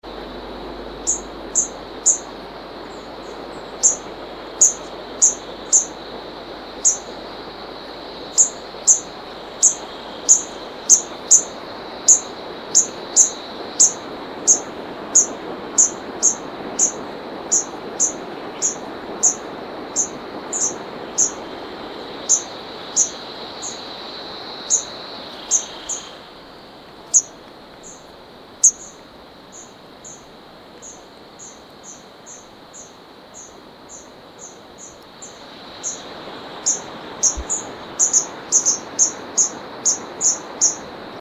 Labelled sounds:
Grey-sided Bush Warbler (Cettia brunnifrons)
- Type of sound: alarm call, call
- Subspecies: brunnifrons
- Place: Wangdue Valley, Bhutan
- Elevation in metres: 1800
- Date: 2012-11-03 11:00
- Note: two excited birds next to the road